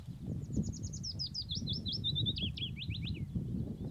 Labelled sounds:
Willow Warbler (Phylloscopus trochilus)
- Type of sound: song
- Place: Km143 N, Labitnangi, Priuralsky District, Yamalo-Nenets Autonomous Okrug, Russian Federation
- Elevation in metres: 60
- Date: 2015-05-13 15:30